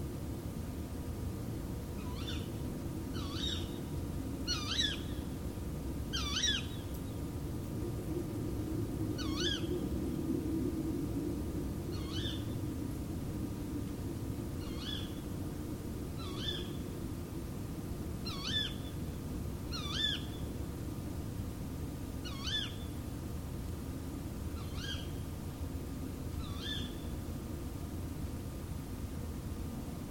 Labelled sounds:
Tawny Owl (Strix aluco)
- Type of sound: call